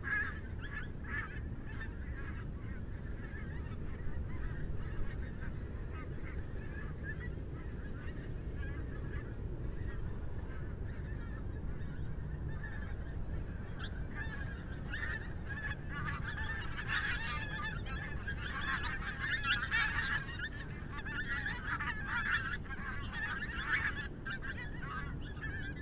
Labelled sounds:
Pink-footed Goose (Anser brachyrhynchus)